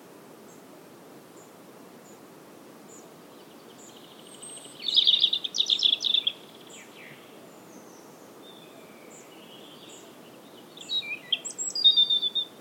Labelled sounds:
European Robin (Erithacus rubecula)
- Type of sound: song